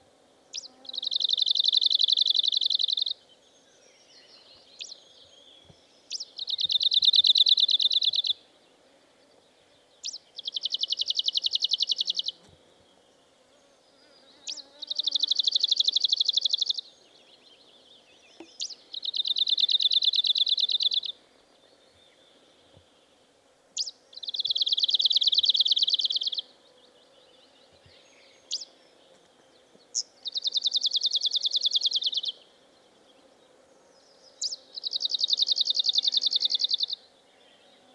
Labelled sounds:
Arctic Warbler (Phylloscopus borealis)
- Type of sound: song
- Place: Gorod Karpinsk, Sverdlovskaya oblast', Russian Federation
- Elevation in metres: 700
- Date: 2016-06-12 07:58